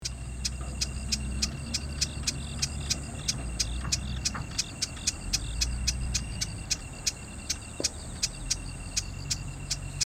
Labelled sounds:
Lanceolated Warbler (Locustella lanceolata)
- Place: Jinshitan, Dalian, Liaoning, China
- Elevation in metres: 0
- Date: 2011-06-29